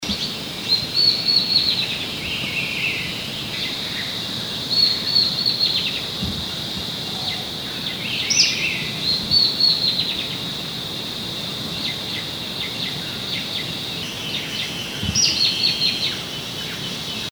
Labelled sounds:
Dot-winged Antwren (Microrhopias quixensis)
- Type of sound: song
- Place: Right bank of Rio Teles Pires, Jacareacanga, Para, Brazil
- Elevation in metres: 170
- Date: 2008-09-30 06:25